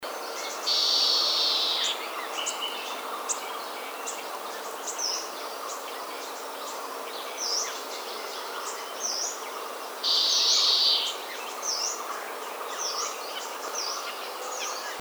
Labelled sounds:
Vietnamese Greenfinch (Chloris monguilloti)
- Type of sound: call
- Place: east of Ho Tuyen Lam Lake, Dalat Plateau, Lam Ha District, Lâm Đồng, Vietnam
- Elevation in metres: 1500
- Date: 2014-03-08 06:31